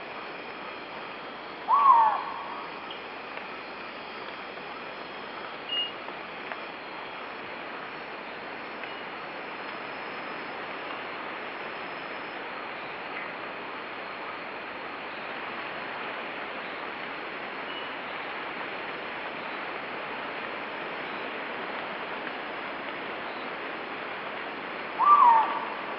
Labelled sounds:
Spectacled Owl (Pulsatrix perspicillata)
- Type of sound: call
- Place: Brownsweg, Brokopondo, Suriname
- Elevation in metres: 480
- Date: 2019-02-26 00:00